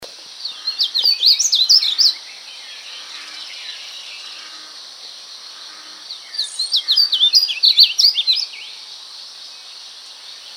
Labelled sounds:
Painted Bunting (Passerina ciris)
- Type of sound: song
- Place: Richfield River Silt area, East Baton Rouge Parish, LA, United States
- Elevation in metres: 10
- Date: 2014-04-19 09:30
- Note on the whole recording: Agitated response to playback from an adult male about 5m up at edge of row of trees beside wet ditch